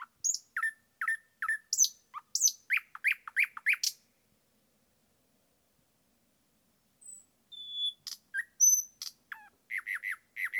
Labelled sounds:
Thrush Nightingale (Luscinia luscinia)
- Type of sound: song